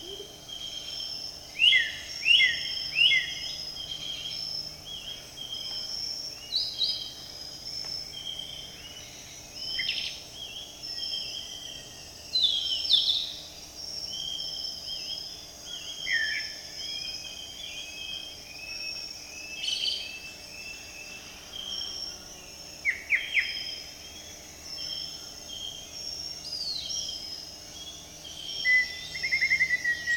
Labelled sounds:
Lawrence's Thrush (Turdus lawrencii)